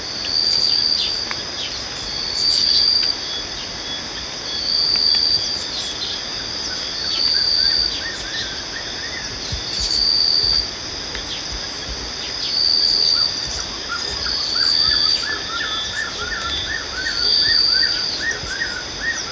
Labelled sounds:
Lyre-tailed Nightjar (Uropsalis lyra)
- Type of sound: song